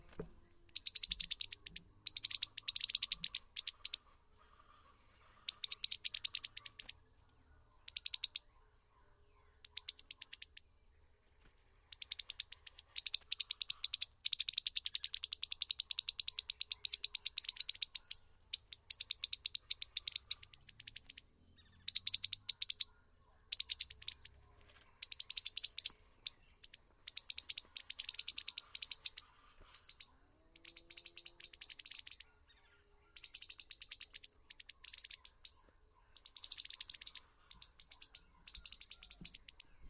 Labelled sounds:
Black-chested Sparrow (Peucaea humeralis)
- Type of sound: alarm call
- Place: San Pedro La Junta, Puebla, Mexico
- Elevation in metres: 1100
- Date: 2016-07-15 09:30
- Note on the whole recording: wildtronics mono amplified dr05 tripod We found the nest and these call were the respons to our presence